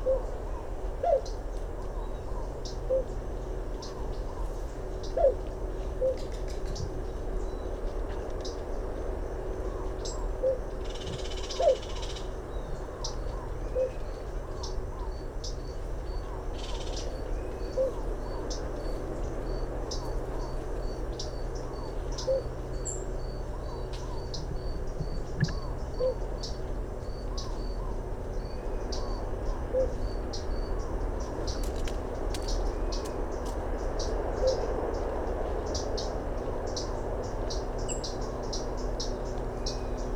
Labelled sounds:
Russet-crowned Motmot (Momotus mexicanus)
- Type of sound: song